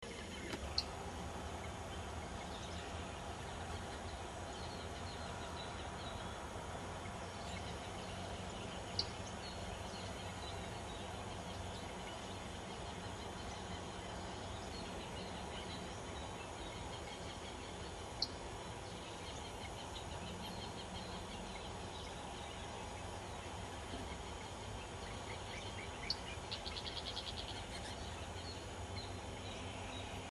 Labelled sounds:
Fork-tailed Flycatcher (Tyrannus savana)
- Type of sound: call, song
- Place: near Minas, Lavalleja, Uruguay
- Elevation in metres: 00
- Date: 2006-10-07 7:30